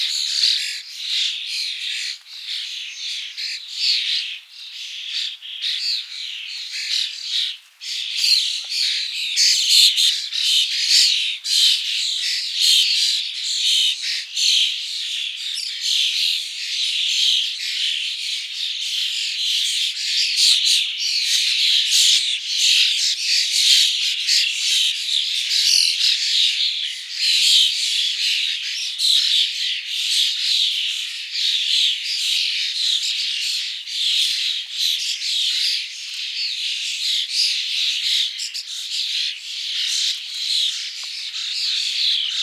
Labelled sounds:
Common Starling (Sturnus vulgaris)
- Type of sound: call, various calls
- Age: juvenile
- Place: Poussan, Hérault, Occitanie, France
- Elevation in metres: 50
- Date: 2017-05-25 17:00